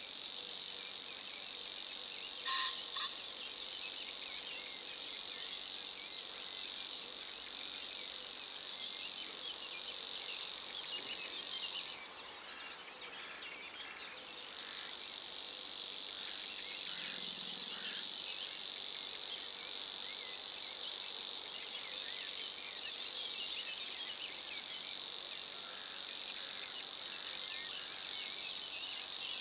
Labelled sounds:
Savi's Warbler (Locustella luscinioides)